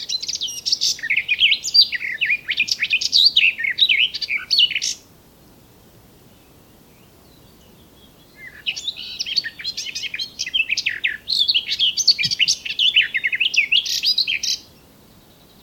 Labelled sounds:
Garden Warbler (Sylvia borin)
- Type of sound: song